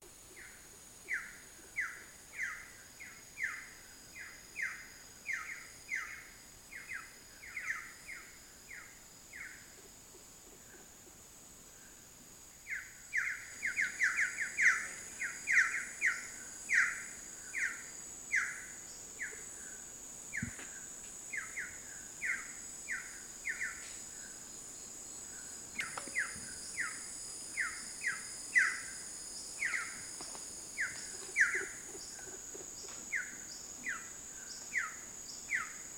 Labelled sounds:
Scarlet-rumped Cacique (Cacicus microrhynchus)
- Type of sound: song
- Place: Chocó, Bahía Solano, PNN Ensenada de Utría, al norte de Bahía Solano, Colombia
- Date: 1991-02-01